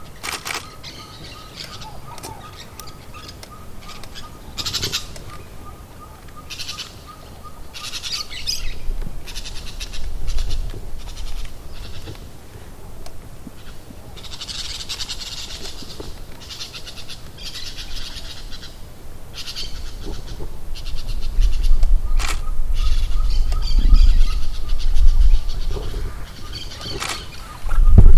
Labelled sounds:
Ferruginous Pygmy Owl (Glaucidium brasilianum)
- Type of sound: song